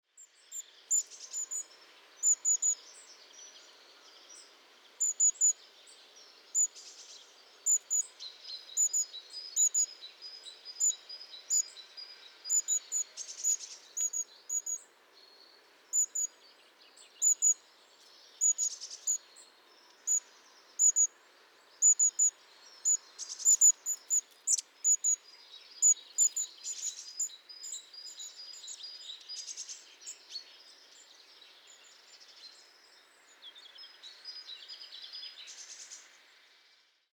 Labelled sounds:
Long-tailed Tit (Aegithalos caudatus)
- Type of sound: call
- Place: Arrondissement Turnhout (near Geel), Antwerpen, Vlaams Gewest, Belgium
- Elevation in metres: 20
- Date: 2022-03-04 09:25